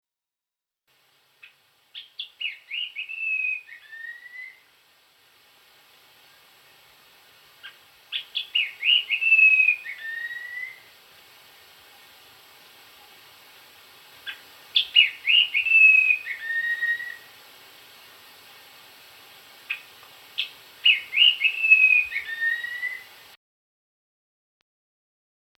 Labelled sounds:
Rufous-headed Parrotbill (Psittiparus bakeri)
- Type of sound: song
- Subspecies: magnirostris
- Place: Tam Dao, Vietnam